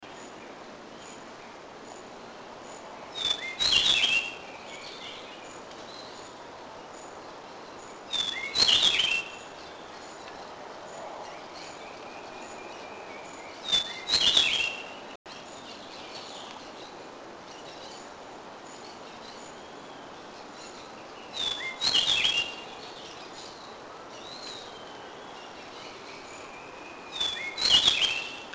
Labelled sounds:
Rufous-breasted Wren (Pheugopedius rutilus)
- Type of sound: song
- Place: Parque Metropolitano, Panama
- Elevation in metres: 30
- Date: 2012-05-09
- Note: formerly known as Thryothorus rutilus